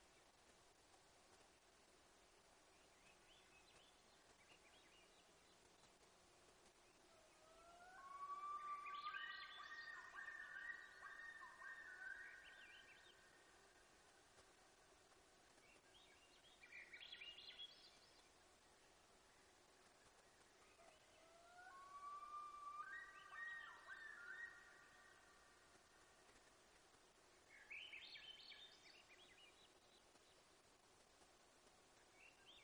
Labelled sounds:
Common Loon (Gavia immer)
- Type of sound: call